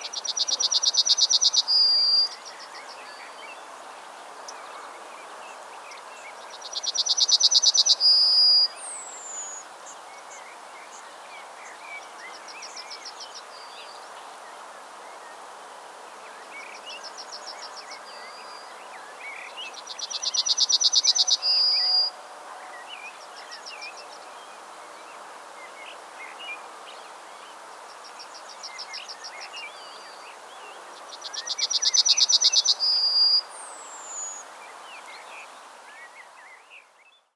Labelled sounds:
Yellowhammer (Emberiza citrinella)
- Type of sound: song